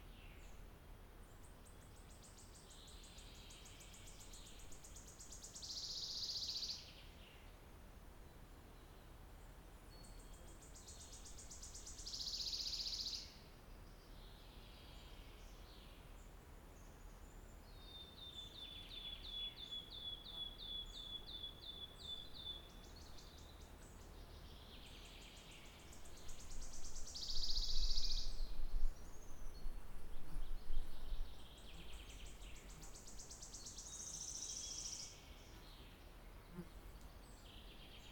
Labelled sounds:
Wood Warbler (Phylloscopus sibilatrix)
- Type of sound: song